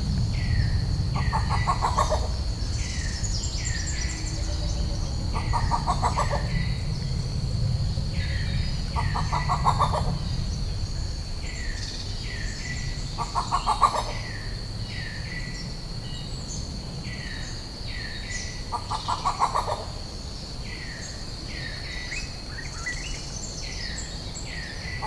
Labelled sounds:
Eastern Plantain-eater (Crinifer zonurus)
- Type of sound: call